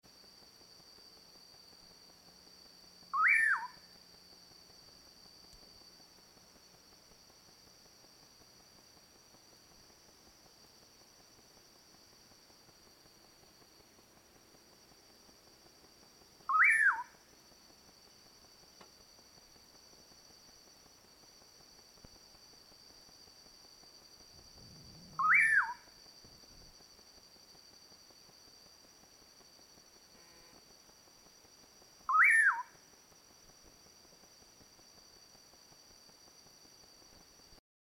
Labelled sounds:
Pauraque (Nyctidromus albicollis)
- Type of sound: call
- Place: Parque Estadual Mata dos Godoy, Brazil
- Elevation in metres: 520
- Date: 2011-07-11